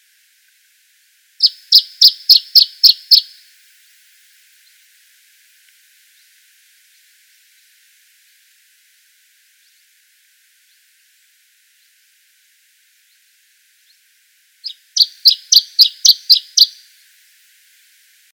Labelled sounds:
Canary Islands Chiffchaff (Phylloscopus canariensis)
- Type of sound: song